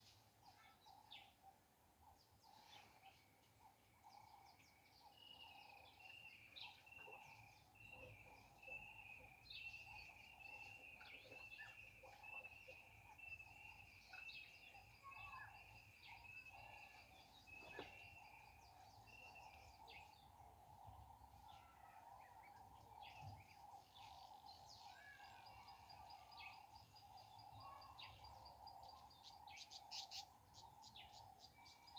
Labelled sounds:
Striped Kingfisher (Halcyon chelicuti)
- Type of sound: duet
- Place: Kingori, Meru, Arusha Region, Tanzania
- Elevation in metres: 900
- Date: 2021-03-07 09:00